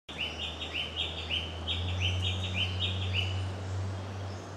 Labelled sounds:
Macleay's Honeyeater (Xanthotis macleayanus)
- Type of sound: song
- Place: Malanda, Queensland, Australia
- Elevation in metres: 750
- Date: 2014-04-23 12:00
- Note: Rainforest, clear call